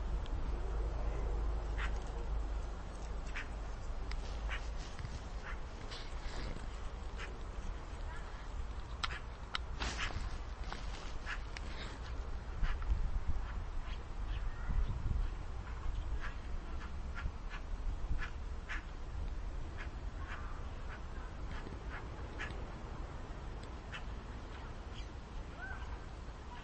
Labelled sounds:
Eurasian Magpie (Pica pica)
- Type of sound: song